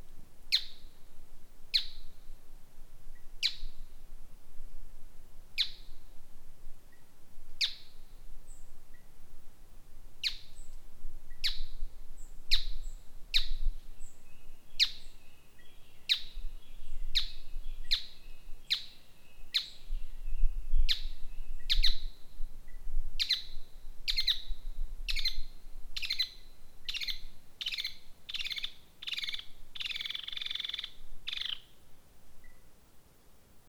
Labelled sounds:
Ash-colored Tapaculo (Myornis senilis)